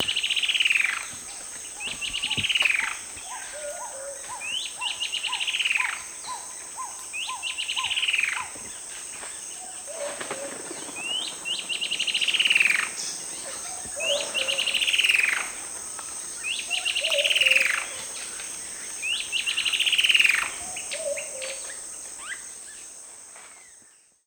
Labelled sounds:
Bluish-slate Antshrike (Thamnomanes schistogynus)
- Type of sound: song
- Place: Madre de Dios, CICRA-Los Amigos Research Station, Peru
- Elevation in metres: 280
- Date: 2010-08-19 10:00
- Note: midstory of lowland tropical forest; Field Number: JRS 023; Same individual as XC404603 (responding to playback of that recording)